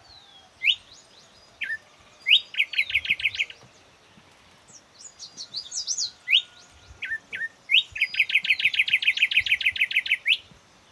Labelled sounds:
Black-striped Sparrow (Arremonops conirostris)
- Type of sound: song